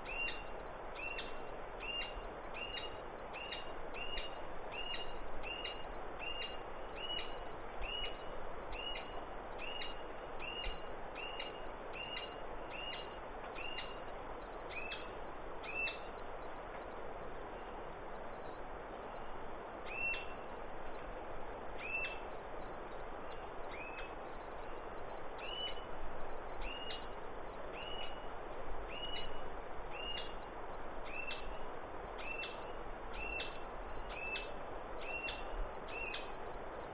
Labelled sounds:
Bluish-fronted Jacamar (Galbula cyanescens)
- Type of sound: call